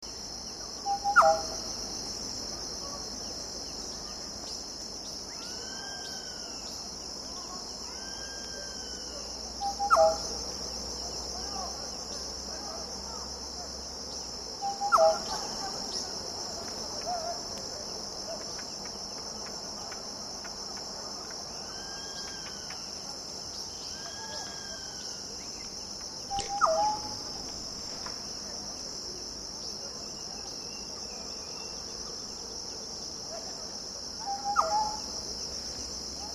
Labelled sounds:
Tropical Boubou (Laniarius major)
- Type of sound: duet, song
- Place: hrs Rwanda Golf Club, Kigali
- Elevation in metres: 1400
- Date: 2012-02-16 18:10